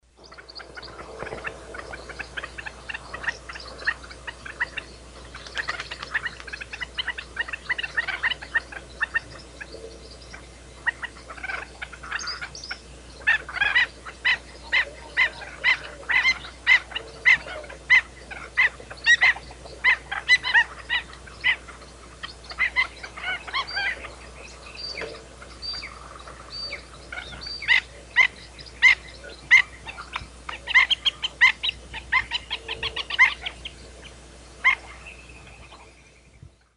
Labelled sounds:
Black-necked Stilt (Himantopus mexicanus)
- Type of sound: alarm call
- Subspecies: mexicanus
- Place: Guayas: Manglares de Churute, Ecuador
- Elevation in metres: 0
- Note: Moore et al. 2013: Bird Sounds of Ecuador DVD. Large group